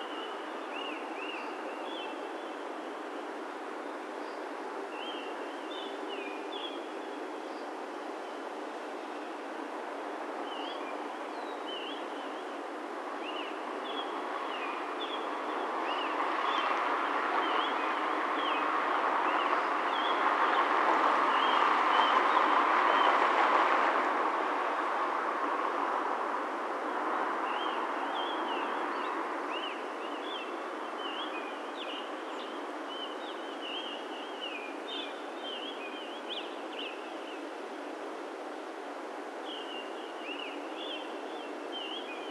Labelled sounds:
Austral Thrush (Turdus falcklandii)